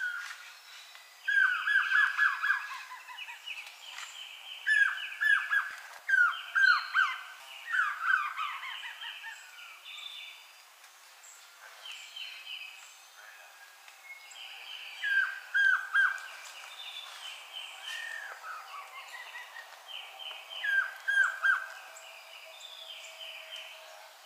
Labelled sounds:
Collared Trogon (Trogon collaris)